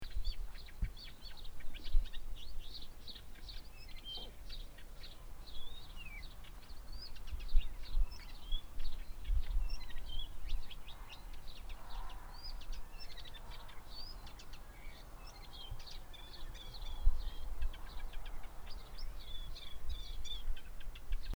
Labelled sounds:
Blyth's Reed Warbler (Acrocephalus dumetorum)
- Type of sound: song
- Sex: male
- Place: Thistle Cottage (near Sandwick), Shetland Islands, Scotland, United Kingdom
- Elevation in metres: 50
- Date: 2020-06-01 19:00
- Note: Song from migrant in garden; the identity of this bird was subsequently confirmed in the hand